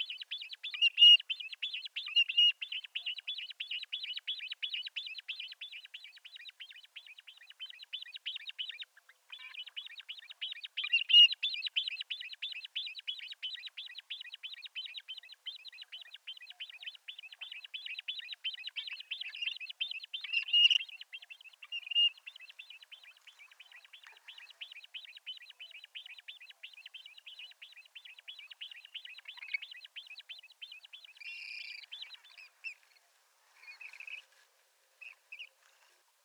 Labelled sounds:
Western Grebe (Aechmophorus occidentalis)